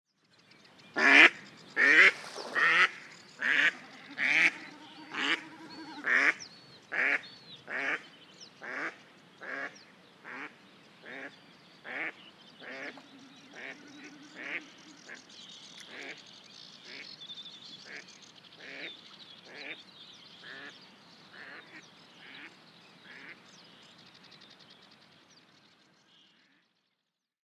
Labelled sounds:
Mallard (Anas platyrhynchos)
- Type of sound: flight call
- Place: Sala Municipality, Västmanland County, Sweden
- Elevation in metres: 60
- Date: 2022-06-04 06:00